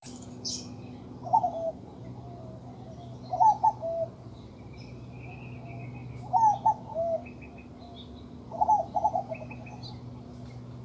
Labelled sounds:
Bar-shouldered Dove (Geopelia humeralis)
- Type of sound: song
- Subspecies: inexpectata
- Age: adult
- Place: Charles Darwin University, Darwin Municipality, Northern Territory, Australia
- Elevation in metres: 10
- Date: 2021-06-23 08:21